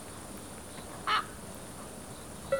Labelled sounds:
Little Egret (Egretta garzetta)
- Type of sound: nocturnal flight call
- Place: Lasseubetat, Pyrénées-Atlantiques, Nouvelle-Aquitaine, France
- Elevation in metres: 300
- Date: 2023-07-02 22:35
- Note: recorded 5 minutes after a Night Heron. Same bird, unusual calls ?